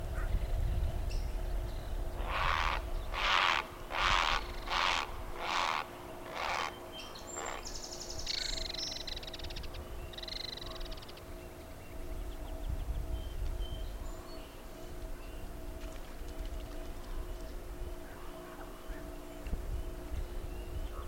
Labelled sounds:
Great Blue Heron (Ardea herodias)
- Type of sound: call
- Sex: male
- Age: adult
- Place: Quilcene, Jefferson County, Washington, United States
- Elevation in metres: 0
- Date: 2020-07-13 20:12
- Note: habitat tidal mudflat. at the time of the recording, the tide was low, with only a stream of water in the center of the large mudflat. This bird was feeding near the water and then flew 100ft to a new hunting spot, recording was made during flight